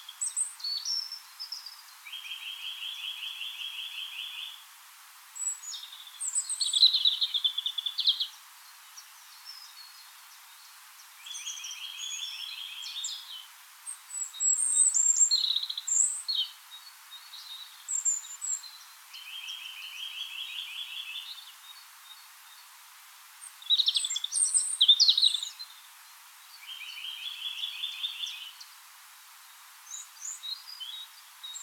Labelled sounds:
European Robin (Erithacus rubecula)
- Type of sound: song